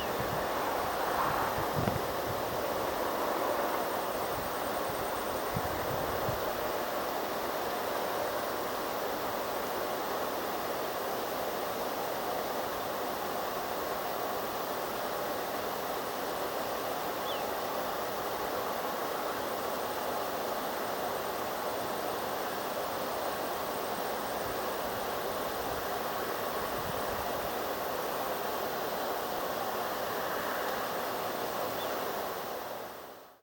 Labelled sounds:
Little Ringed Plover (Charadrius dubius)